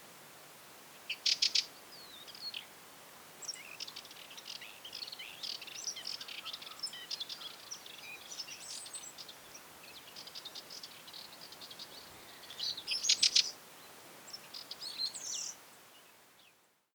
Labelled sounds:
Sardinian Warbler (Curruca melanocephala)